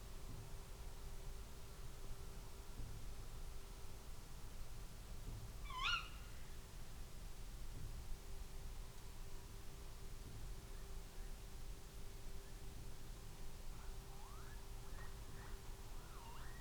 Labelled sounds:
Tawny Owl (Strix aluco)
- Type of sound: call